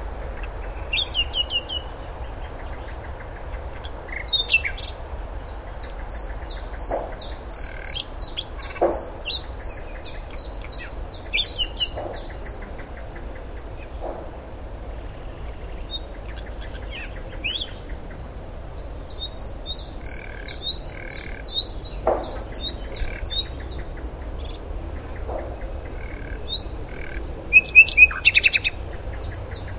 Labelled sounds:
Common Nightingale (Luscinia megarhynchos)
- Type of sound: song